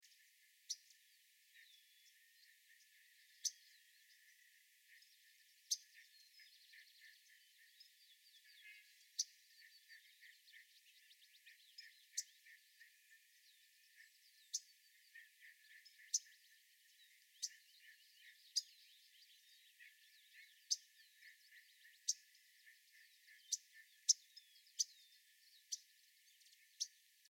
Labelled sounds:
Myrtle Warbler (Setophaga coronata)
- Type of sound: call
- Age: adult
- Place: Volcán El Pino, Mexico
- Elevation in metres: 2700
- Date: 2021-10-02 07:00